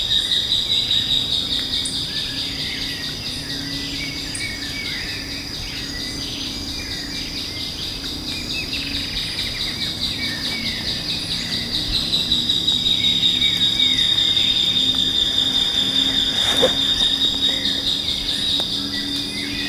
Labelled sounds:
Plain-winged Woodcreeper (Dendrocincla turdina)
- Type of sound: song